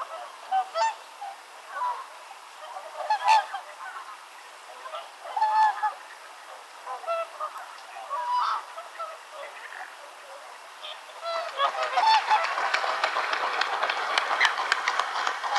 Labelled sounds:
Whooper Swan (Cygnus cygnus)